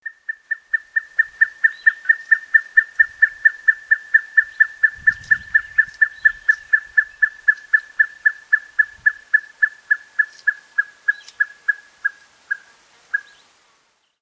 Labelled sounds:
Red-fronted Tinkerbird (Pogoniulus pusillus)
- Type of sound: call
- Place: Fish River war graves, Bathurst district, Eastern Cape, South Africa
- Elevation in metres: 150
- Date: 2022-06-04 10:05